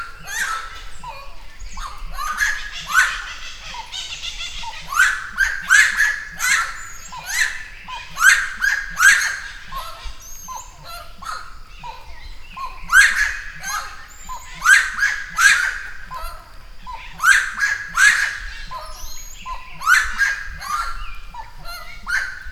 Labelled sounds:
Slaty-breasted Wood Rail (Aramides saracura)
- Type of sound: song
- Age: adult
- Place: Botanical Garden UFJF (near Juiz de Fora), Juiz de Fora, Minas Gerais, Brazil
- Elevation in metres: 700
- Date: 2019-10-26 07:30